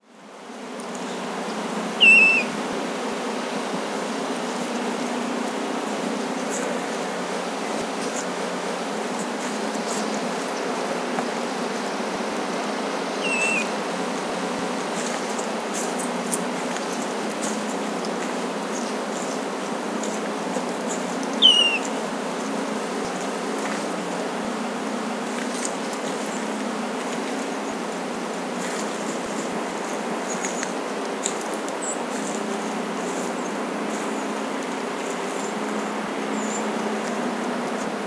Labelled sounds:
Say's Phoebe (Sayornis saya)
- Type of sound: call
- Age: adult
- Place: Montana de Oro State Park, California, United States
- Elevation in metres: 20
- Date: 2022-12-11 9:43
- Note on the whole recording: Recorded at campground, bird moving from perch to perch over grassy open area